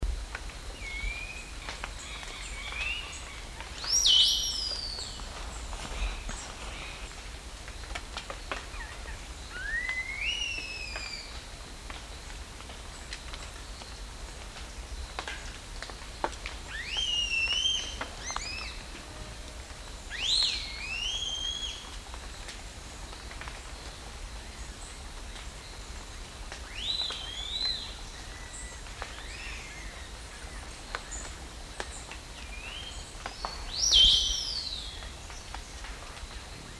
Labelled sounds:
Dusky Piha (Lipaugus fuscocinereus)
- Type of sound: song
- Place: Colombia Hacienda Las Cruces (Area La Ceja), Toche, Municipio Ibague, Tolima, Colombia
- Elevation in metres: 2500
- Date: 1998-06-20 15:00